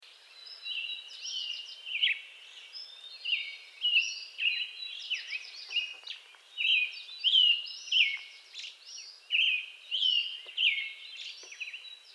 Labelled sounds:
American Robin (Turdus migratorius)
- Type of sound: dawn song
- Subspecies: propinquus
- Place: West Turkey Creek, Chiricahua Mtns, Cochise County, Arizona, United States
- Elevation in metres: 1900
- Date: 2020-07-01 04:56